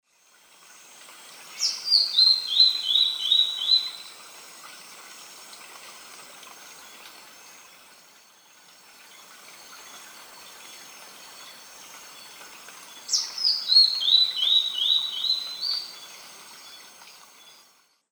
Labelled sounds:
Dusky Leaftosser (Sclerurus obscurior)
- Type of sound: song
- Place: Esmeraldas: Playa de Oro, village and vicinity, Río Santiago, Ecuador
- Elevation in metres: 80
- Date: 1997-03-08